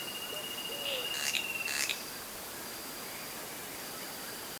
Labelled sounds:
Black-tailed Tityra (Tityra cayana)
- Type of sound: call
- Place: Campo Mourão, estado do Paraná., Brazil
- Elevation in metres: 500
- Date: 2016-04-01 07:00